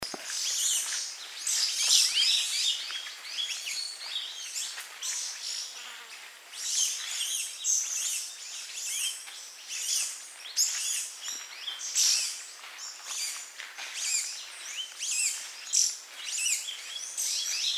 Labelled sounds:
Yellow-green Grosbeak (Caryothraustes canadensis)
- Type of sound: call
- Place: RPPN Estação Veracel, Porto Seguro, Bahia, Brazil
- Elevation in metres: 90
- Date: 2013-01-29 10:00
- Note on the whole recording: Probably natural vocalizations (or possibly response to Glaucidium imitation) from a group of 8-10 individuals about 7-8m up in short-stature (10-12m) white sand forest